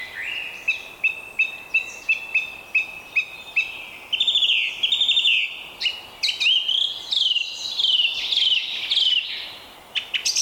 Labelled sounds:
Song Thrush (Turdus philomelos)
- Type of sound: song
- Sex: male
- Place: Rheinfelden, Rheinfelden, Aargau, Switzerland
- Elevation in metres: 300
- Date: 2020-05-18 07:30